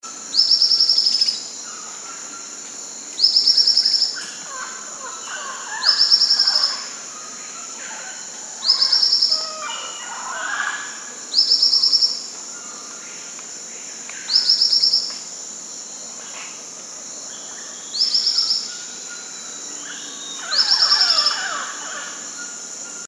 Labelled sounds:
White-lored Tyrannulet (Ornithion inerme)
- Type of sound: song
- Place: Rio Madeira left margin, Porto Velho, Rondônia, Brazil
- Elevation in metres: 120
- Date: 2012-09-19 07:09